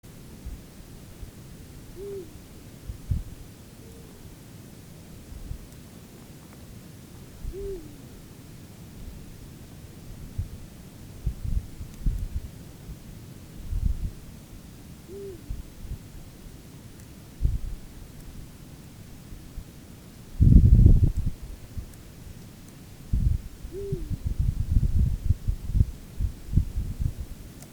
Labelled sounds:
Eurasian Eagle-Owl (Bubo bubo)
- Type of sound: song
- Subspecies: ruthenus
- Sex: female, male
- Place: Alatyrsky District, Chuvash Republic, Russian Federation
- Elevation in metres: 120
- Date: 2017-03-11 01:30